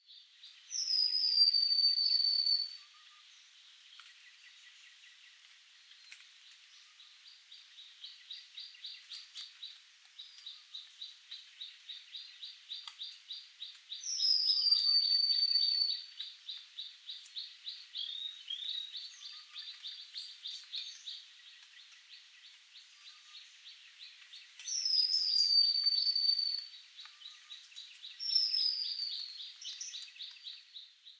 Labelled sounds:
Grey-throated Babbler (Stachyris nigriceps)
- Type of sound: song
- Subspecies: yunnanensis
- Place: Pha Ngern valley and viewpoint, Vang Vieng, Vientiane Province, Laos
- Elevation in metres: 500
- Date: 2021-01-07 07:15